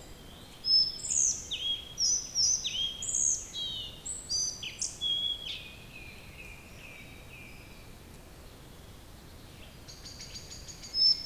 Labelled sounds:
Collared Flycatcher (Ficedula albicollis)
- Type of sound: song